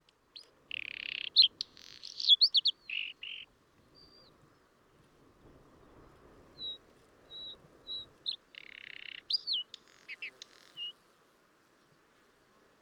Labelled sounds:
Bluethroat (Luscinia svecica)
- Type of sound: song
- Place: El Barco de Ávila - Piedrahíta (Alto Tormes y Valle del Corneja) (near Guisando), Ávila, Castile and León, Spain
- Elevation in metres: 1900
- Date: 2022-06-13 12:30